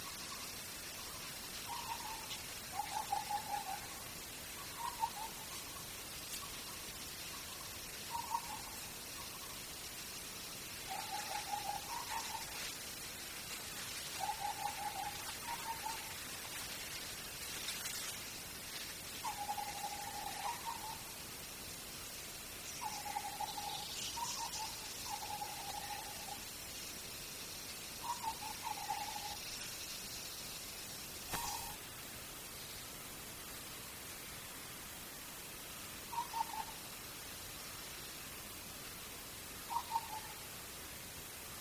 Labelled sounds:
White-browed Scimitar Babbler (Pomatorhinus schisticeps)
- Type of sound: call, song
- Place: (Phnom Aoral) ឃុំ ត្រពាំងជោ, ស្រុកឱរ៉ាល់, ខេត្តកំពង់ស្ពឺ, Cambodia
- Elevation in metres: 1700
- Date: 2015-02-15 10:30